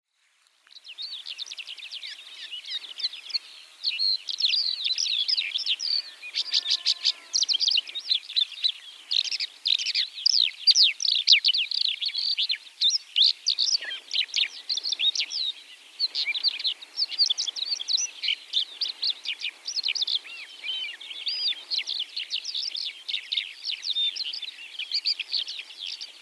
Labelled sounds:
White-winged Lark (Alauda leucoptera)
- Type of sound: song
- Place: Korgalzhyn region, Akmola, Kazakhstan
- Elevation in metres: 320
- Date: 2013-06-05 07:00